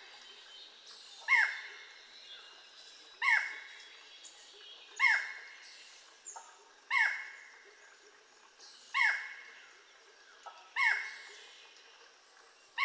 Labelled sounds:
Barred Forest Falcon (Micrastur ruficollis)
- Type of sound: song